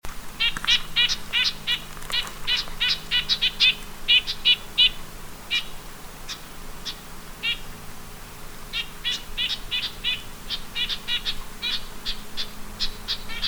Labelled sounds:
Red-breasted Nuthatch (Sitta canadensis)
- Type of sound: call
- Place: Mt Warburton Pike, Saturna Island, BC, Canada
- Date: 2012-08-22 11:50
- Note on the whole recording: several birds at close range Recorded on a Marantz PMD661 recorder using a Sennheiser ME66 microphone